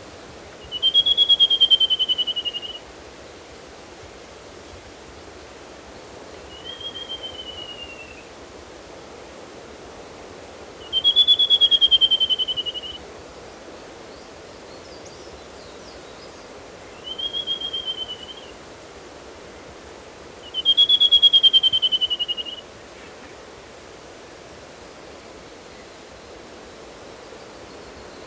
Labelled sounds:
Slaty-crowned Antpitta (Grallaricula nana)
- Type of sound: song